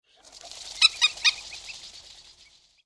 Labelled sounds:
Bar-tailed Godwit (Limosa lapponica)
- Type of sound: alarm call
- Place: Touza das Aceñas, O Carreirón, Arousa, Pontevedra, Galicia, Spain
- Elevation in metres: 0
- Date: 2022-10-01 15:00